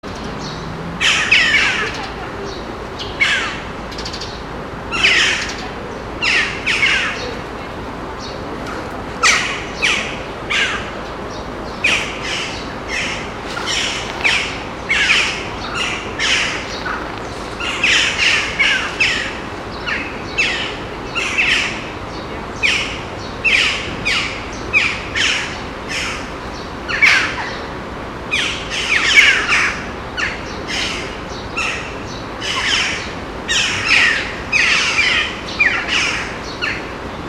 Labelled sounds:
Western Jackdaw (Coloeus monedula)
- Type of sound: call
- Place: Cheboksary, gorod Cheboksary, Chuvashia, Russian Federation
- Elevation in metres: 170
- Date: 2015-06-17 08:00